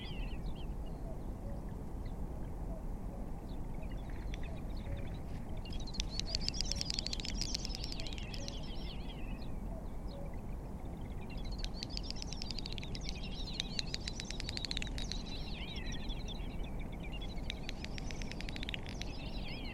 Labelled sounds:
Great Snipe (Gallinago media)